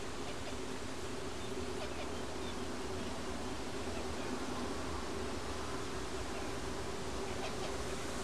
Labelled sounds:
Little Bittern (Ixobrychus minutus)
- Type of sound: begging call
- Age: juvenile
- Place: Arrondissement de Privas (near Le Pouzin), Ardèche, Auvergne-Rhône-Alpes, France
- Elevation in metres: 90
- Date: 2022-07-05 20:30
- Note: 3 Juveniles were recorded in the same area, they were recorded one day and undetected during 5 days, then one last recording and no further records later, I suppose that the birds were moving around the nesting place even if they can't fly yet